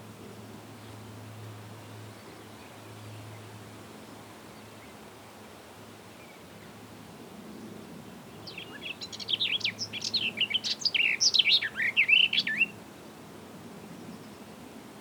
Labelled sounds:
Garden Warbler (Sylvia borin)
- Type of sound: song